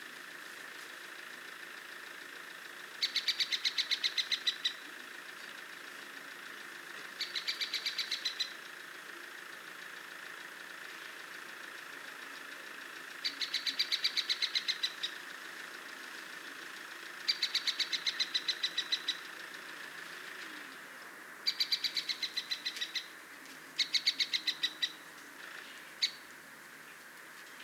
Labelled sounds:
Middle Spotted Woodpecker (Dendrocoptes medius)